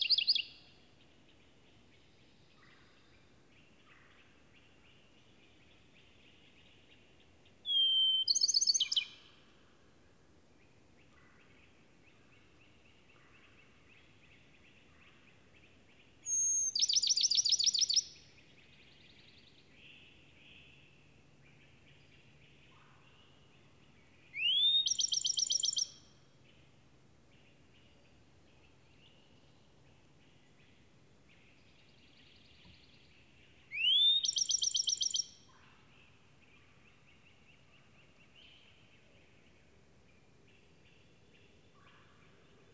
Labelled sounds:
Bachman's Sparrow (Peucaea aestivalis)
- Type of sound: song